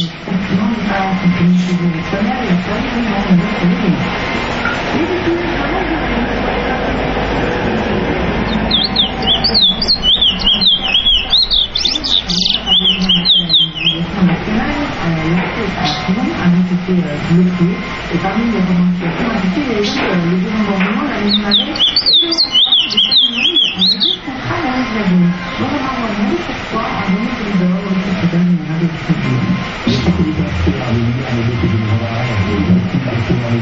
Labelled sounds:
Chestnut-bellied Seed Finch (Sporophila angolensis)
- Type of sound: song